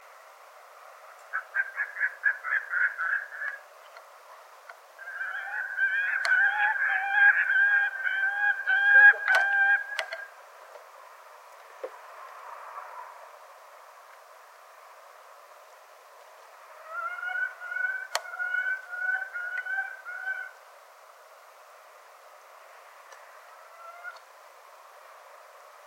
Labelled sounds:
Gyrfalcon (Falco rusticolus)
- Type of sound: call
- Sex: female, male
- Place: Tromsø, Troms, Norway
- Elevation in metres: 500
- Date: 2017-04-30 12:00
- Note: H5 Telinga Pro-X stereo, ab. 1000 meter away